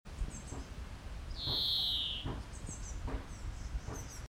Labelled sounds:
European Greenfinch (Chloris chloris)
- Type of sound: song
- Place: Srebrzyńska - Jarzynowa (1082) (near Łódź), Łódź, województwo łódzkie, Poland
- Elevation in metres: 190
- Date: 2016-06-08 10:30